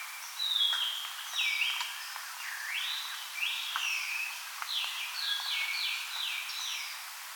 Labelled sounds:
Spot-throat (Modulatrix stictigula)
- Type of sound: song
- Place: Dibililo camp, Mafwemiro forest, Mpwapwa, Dodoma Region, Tanzania
- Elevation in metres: 1972
- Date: 2019-06-23 06:36